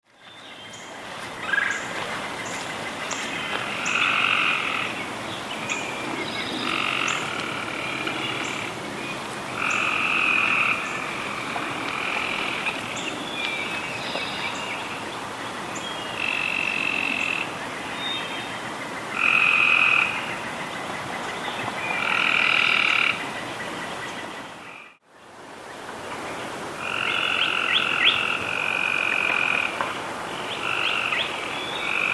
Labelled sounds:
Cope's Gray Treefrog (Dryophytes chrysoscelis)
- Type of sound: advertisement call
- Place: Big Creek, Cumming, Georgia, United States
- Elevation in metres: 320
- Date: 2010-06-03 11:00